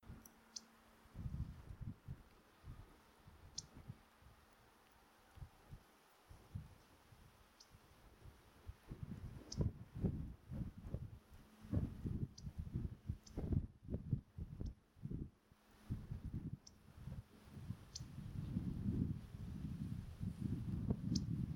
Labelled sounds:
Savi's Warbler (Locustella luscinioides)
- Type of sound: call
- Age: adult
- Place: Harburg (near Winsen (Luhe)), Niedersachsen, Germany
- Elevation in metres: 0
- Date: 2018-08-19 16:15
- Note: Rarely heard vocalization